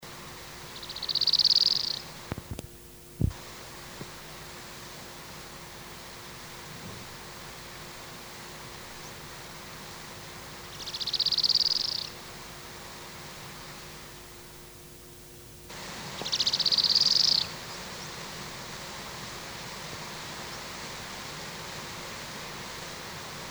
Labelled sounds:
Streak-backed Canastero (Asthenes wyatti)
- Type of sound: song
- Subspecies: graminicola
- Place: Puno: Abra La Raya, Peru
- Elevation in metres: 4350
- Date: 1983-12-17